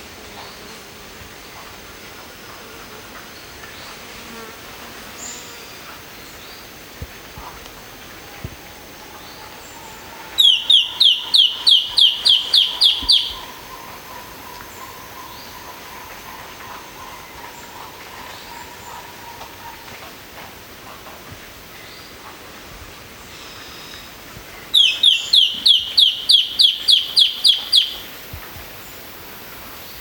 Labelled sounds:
Bare-crowned Antbird (Gymnocichla nudiceps)
- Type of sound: song